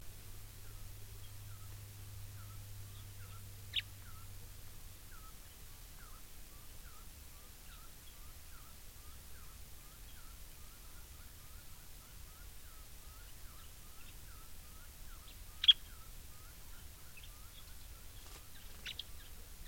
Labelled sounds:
Grey Silky-flycatcher (Ptiliogonys cinereus)
- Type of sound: call
- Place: San Augustin Etla, camino al bosque, Mexico
- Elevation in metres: 1900
- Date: 2015-06-01 08:30